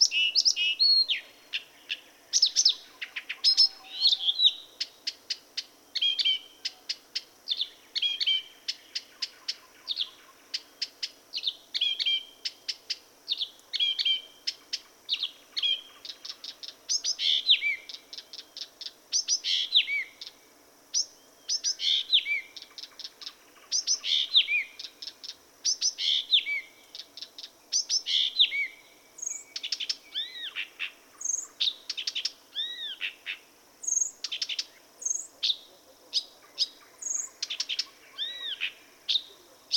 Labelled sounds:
Blyth's Reed Warbler (Acrocephalus dumetorum)